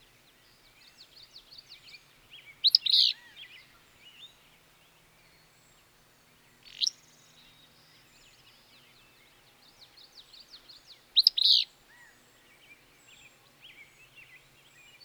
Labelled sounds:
Willow Flycatcher (Empidonax traillii)
- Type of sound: song